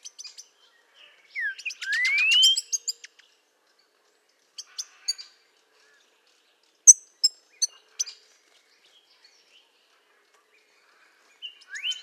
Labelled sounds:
Cinnamon-bellied Saltator (Saltator grandis)